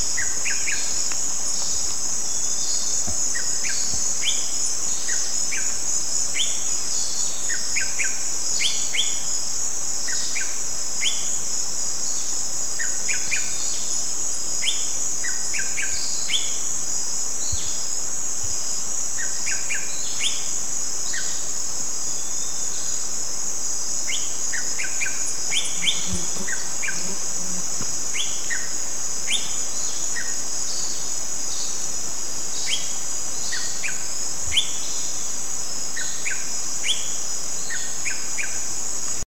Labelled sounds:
Selva Cacique (Cacicus koepckeae)